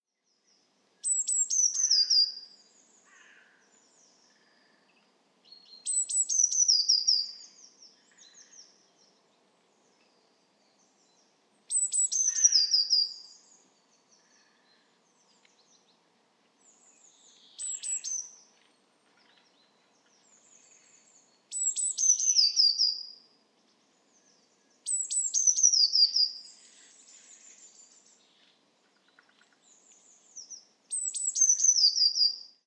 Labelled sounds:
Eurasian Blue Tit (Cyanistes caeruleus)
- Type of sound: song
- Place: Baggböle, Umeå, Västerbottens län, Sweden
- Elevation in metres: 10
- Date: 2022-02-20 08:00